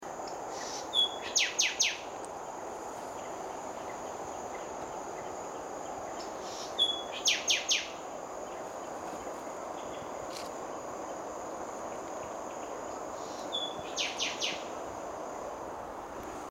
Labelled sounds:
Sooty Thicket Fantail (Rhipidura threnothorax)
- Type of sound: song
- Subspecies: threnothorax
- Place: lower trail above powerstation, Tabubil, Western Province, Papua New Guinea
- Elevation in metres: 550
- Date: 1996-08-09
- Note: Reference: NG3: 6:35-8:20